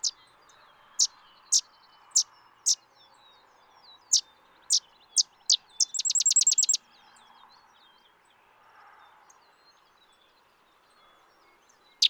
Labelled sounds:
Sedge Wren (Cistothorus stellaris)